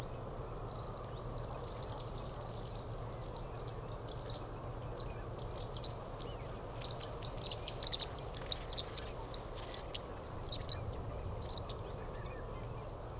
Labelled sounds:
White Wagtail (Motacilla alba)
- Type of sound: call, flight call
- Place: Tacumshin Lake (East End), County Wexford, Ireland
- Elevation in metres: 0
- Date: 2024-01-05 16:30